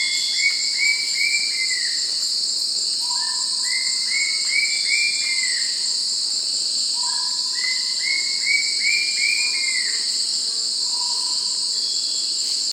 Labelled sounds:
Citron-bellied Attila (Attila citriniventris)
- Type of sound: song